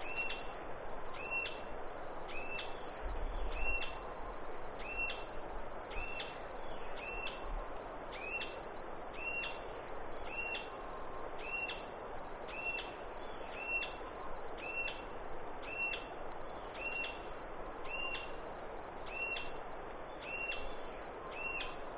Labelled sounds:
Bluish-fronted Jacamar (Galbula cyanescens)
- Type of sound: call